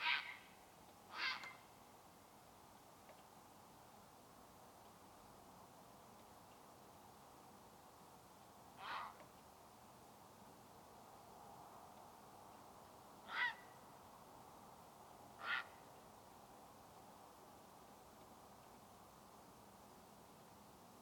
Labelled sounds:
Grey Heron (Ardea cinerea)
- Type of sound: nocturnal flight call